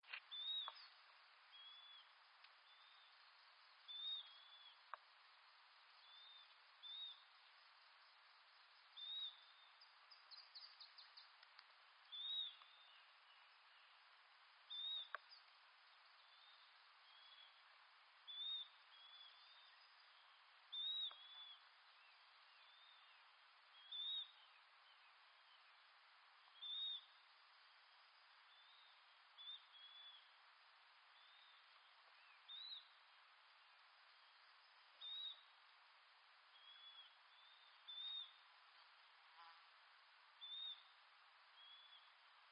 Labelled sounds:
Western Wood Pewee (Contopus sordidulus)
- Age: adult
- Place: Vereda el Manzanillo - Apía, Risaralda, Colombia
- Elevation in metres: 1500
- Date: 2021-10-10 11:00